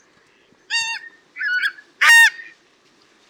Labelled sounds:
Greater White-fronted Goose (Anser albifrons)
- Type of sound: call
- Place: Baie d'Authie, France
- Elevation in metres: 0
- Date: 2020-10-18 07:30